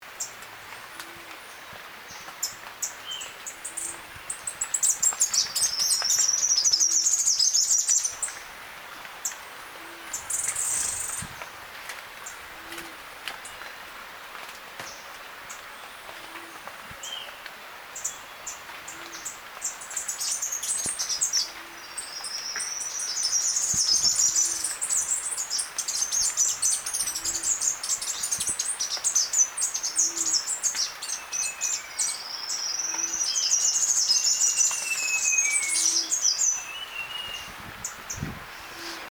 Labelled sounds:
Three-striped Warbler (Basileuterus tristriatus)
- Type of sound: song
- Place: Tandayapa Bird Lodge, Pichincha, Ecuador
- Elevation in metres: 1800
- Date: 2017-11-17 06:00
- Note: About 10ft away near moth sheet